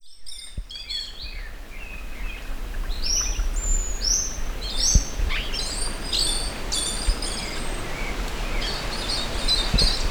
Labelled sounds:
Blacksmith Thrush (Turdus subalaris)
- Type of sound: song
- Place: Fazenda Água Limpa, Brasilia, Distrito Federal, Brazil
- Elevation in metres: 1100
- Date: 2020-09-05 09:30